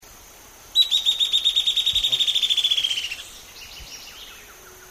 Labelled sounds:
Inambari Woodcreeper (Lepidocolaptes fatimalimae)
- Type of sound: song
- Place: Villa Rica area, Pasco (Hacienda Carmen), Peru
- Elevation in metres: 1430
- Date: 2008-05-05 12:40
- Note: shade coffee plantation. Same bird as in XC20683